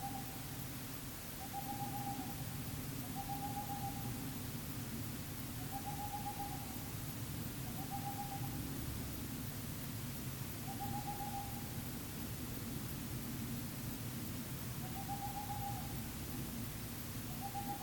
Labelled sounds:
Boreal Owl (Aegolius funereus)